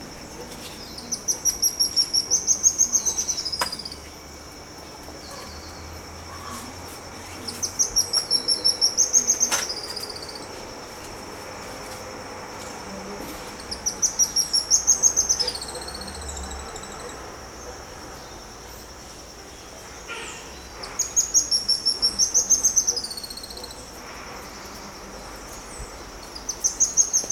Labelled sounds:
Ash-browed Spinetail (Cranioleuca curtata)
- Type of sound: song